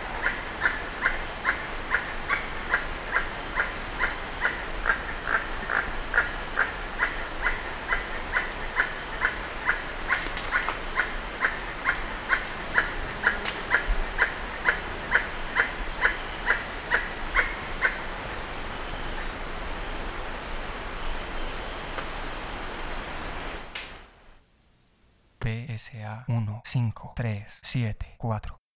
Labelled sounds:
Grey-throated Toucanet (Aulacorhynchus griseigularis)